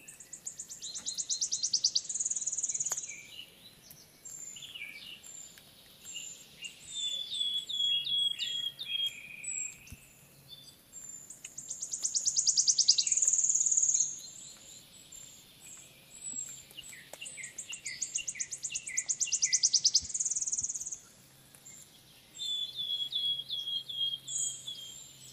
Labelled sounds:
Wood Warbler (Phylloscopus sibilatrix)
- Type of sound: song